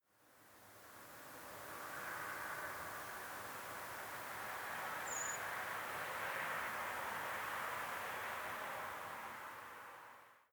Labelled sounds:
Common Blackbird (Turdus merula)
- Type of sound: flight call, nocturnal flight call
- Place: Hochdorf / Enz, Baden-Württemberg, Germany
- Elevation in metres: 360
- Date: 2017-03-03 23:36